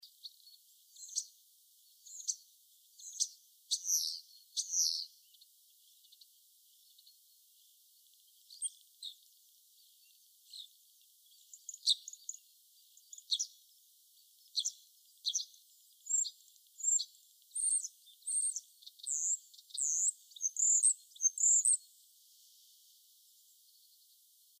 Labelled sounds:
Common Starling (Sturnus vulgaris)
- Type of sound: song
- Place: Acton Moor, Northumberland, United Kingdom
- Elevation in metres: 352
- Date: 2011-02-22 11:00